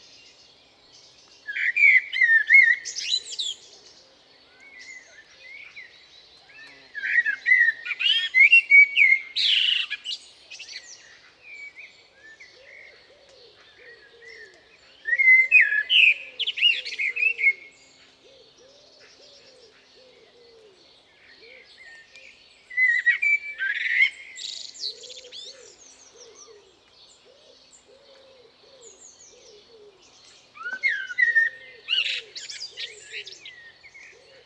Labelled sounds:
Common Blackbird (Turdus merula)
- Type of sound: song